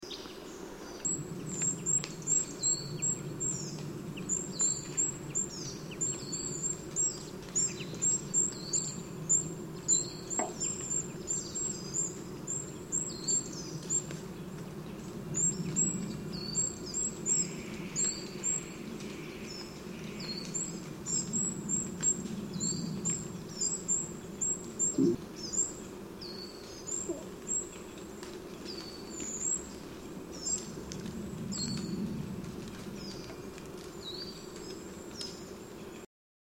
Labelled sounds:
Common Firecrest (Regulus ignicapilla)
- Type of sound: call
- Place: Brénod, Ain, Auvergne-Rhône-Alpes, France
- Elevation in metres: 950
- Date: 2018-10-13 10:30